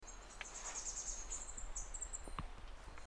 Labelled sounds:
Three-striped Warbler (Basileuterus tristriatus)
- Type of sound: call, song
- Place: Reserva Natural Cerro El Ingles, Valle del Cauca, Colombia
- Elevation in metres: 2100
- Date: 2015-09-16 06:00
- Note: No sé sobre el hábitat en el que se hizo la grabación porque es de hace mucho tiempo. Agradezco si alguien me puede ayudar con la identificación